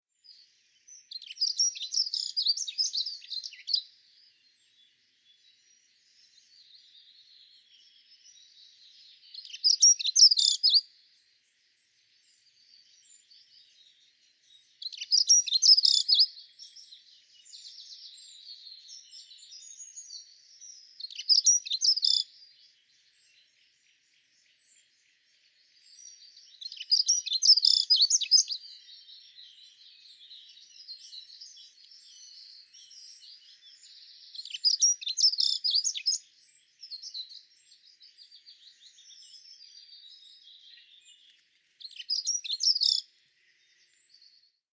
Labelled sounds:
Dunnock (Prunella modularis)
- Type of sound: song
- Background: Winterkoning)
- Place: Zwinbosjes, Knokke-Heist, West-Vlaanderen, Belgium
- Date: 2007-05-25 06:50